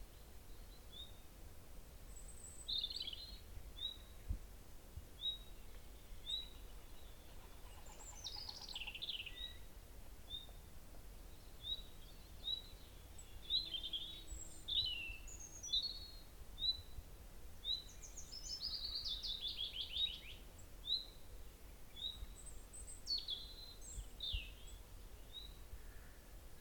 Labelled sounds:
Common Nightingale (Luscinia megarhynchos)
- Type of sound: call
- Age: adult
- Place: Arrondissement d'Abbeville (near Saint-Quentin-en-Tourmont), Somme, Hauts-de-France, France
- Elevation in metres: 10
- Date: 2021-04-23 20:41